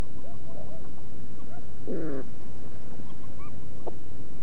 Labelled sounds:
Water Rail (Rallus aquaticus)
- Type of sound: call
- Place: Carne, Wexford, County Wexford, Ireland
- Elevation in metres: 0
- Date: 2022-08-11 07:00